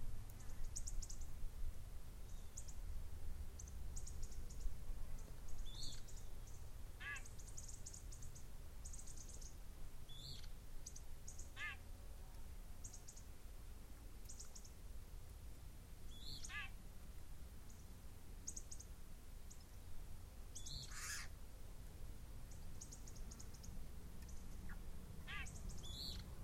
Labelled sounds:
Black-vented Oriole (Icterus wagleri)
- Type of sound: call